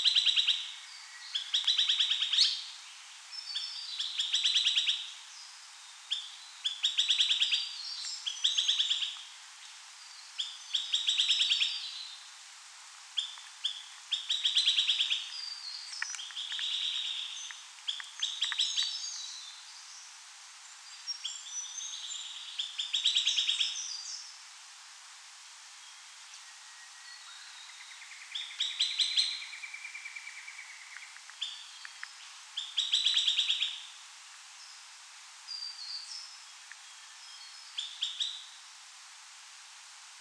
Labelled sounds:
Australian Logrunner (Orthonyx temminckii)
- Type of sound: song